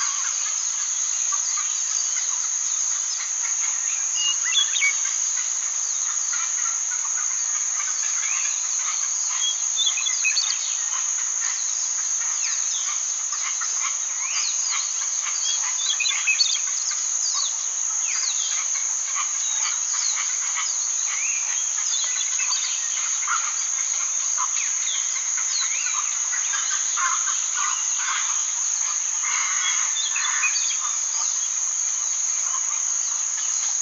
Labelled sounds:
Western Meadowlark (Sturnella neglecta)